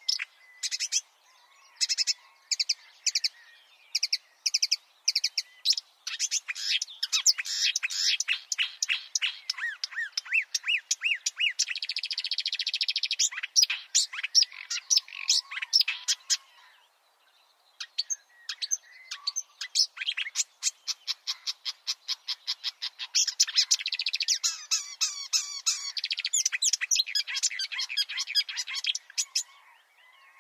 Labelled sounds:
Marsh Warbler (Acrocephalus palustris)
- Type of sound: song